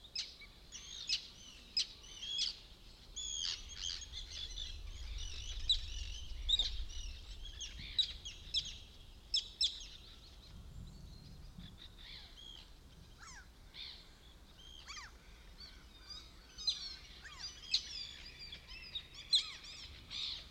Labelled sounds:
Arctic Tern (Sterna paradisaea)